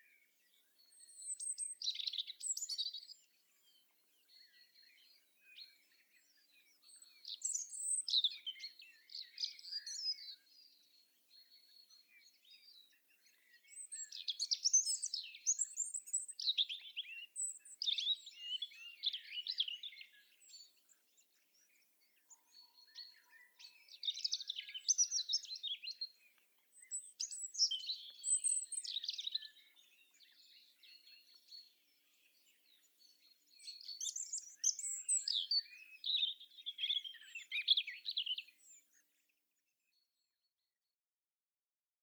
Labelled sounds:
European Robin (Erithacus rubecula)
- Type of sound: song